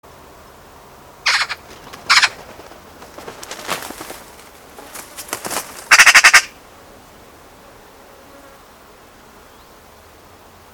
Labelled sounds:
Eurasian Magpie (Pica pica)
- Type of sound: call
- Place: Kozlovskiy rayon, Chuvashia, Russian Federation
- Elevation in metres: 50
- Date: 2015-07-25 08:30